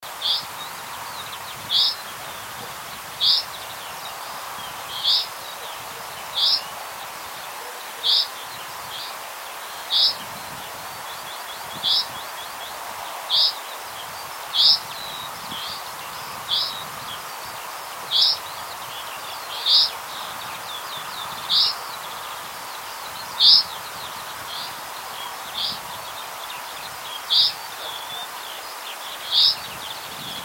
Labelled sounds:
Common Chaffinch (Fringilla coelebs)
- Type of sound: call, rain type calls
- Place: Clandon, Surrey, United Kingdom
- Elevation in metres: 105
- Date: 2009-02-28 08:00